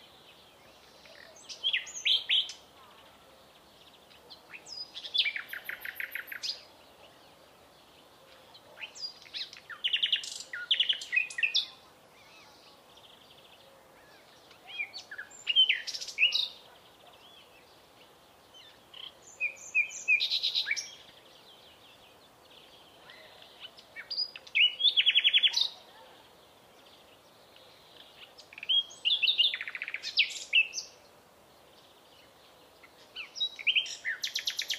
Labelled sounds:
Common Nightingale (Luscinia megarhynchos)
- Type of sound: song